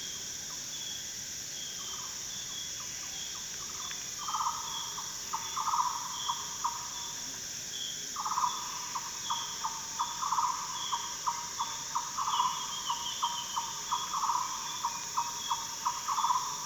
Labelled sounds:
Yellow-crowned Barbet (Psilopogon henricii)
- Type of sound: song